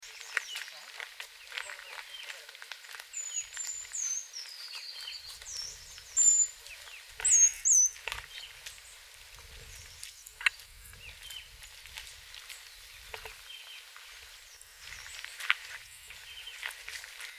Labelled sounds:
Bar-tailed Treecreeper (Certhia himalayana)
- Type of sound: call, song
- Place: pangot uttarakhand, India
- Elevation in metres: 2200
- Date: 2016-04-08 09:50